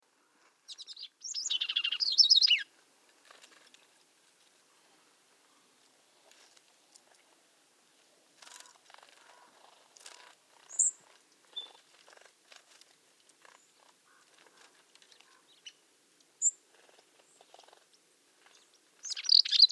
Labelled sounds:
House Wren (Troglodytes aedon)
- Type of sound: call, song
- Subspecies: parkmanii
- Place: San Simon Cienega, Cochise County, Arizona, United States
- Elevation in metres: 1100
- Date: 2022-11-05 08:04